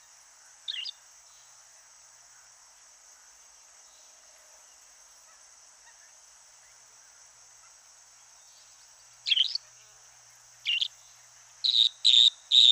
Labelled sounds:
Loggerhead Shrike (Lanius ludovicianus)
- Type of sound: song